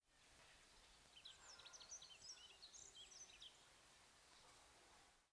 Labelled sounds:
Yellow-throated Bunting (Emberiza elegans)
- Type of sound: song
- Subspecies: elegans
- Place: Peking University Changping Campus, China
- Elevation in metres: 90
- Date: 2023-02-25 10:06